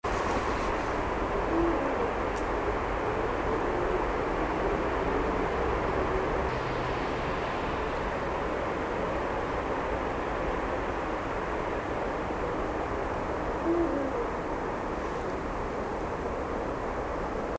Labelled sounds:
Eurasian Eagle-Owl (Bubo bubo)
- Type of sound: song
- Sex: male
- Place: Iseo, Provincia di Brescia, Lombardia, Italy
- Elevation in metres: 320
- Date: 2016-01-23 17:44